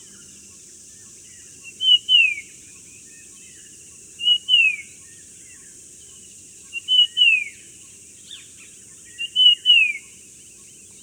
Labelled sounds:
Puff-throated Babbler (Pellorneum ruficeps)
- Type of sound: call